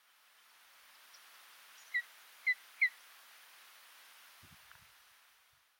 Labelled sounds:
Western Osprey (Pandion haliaetus)
- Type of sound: call
- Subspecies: haliaetus
- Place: Guereo, Thiès, Senegal
- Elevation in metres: 10
- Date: 2016-05-16 07:00
- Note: Distant bird calling while perched in a tree, early morning